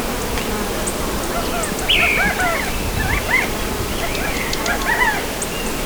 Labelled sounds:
California Quail (Callipepla californica)
- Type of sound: song
- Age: adult
- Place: Olmue, Marga Marga, Valparaíso, Chile
- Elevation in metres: 440
- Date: 2023-01-04 07:00